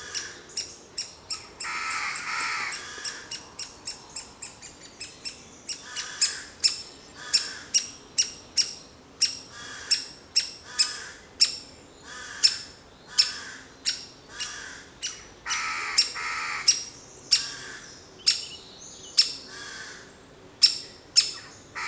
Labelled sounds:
Great Spotted Woodpecker (Dendrocopos major)